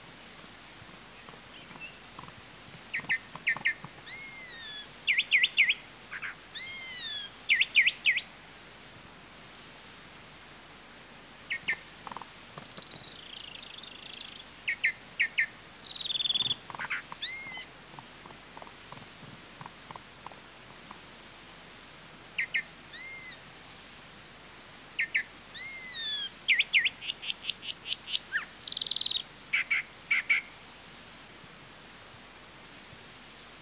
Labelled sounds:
Patagonian Mockingbird (Mimus patagonicus)
- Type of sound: song